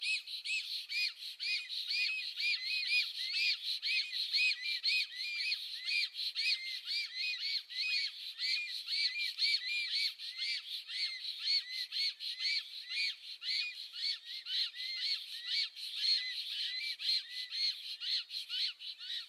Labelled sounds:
Black Stork (Ciconia nigra)
- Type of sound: duet
- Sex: female, male
- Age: adult
- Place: Stolowe Mts. National Park, Kłodzko County, Lower Silesian Voivodeship, Poland
- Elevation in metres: 750
- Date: 2018-04-04 16:50
- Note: trail camera, 2 birds on the nest early spring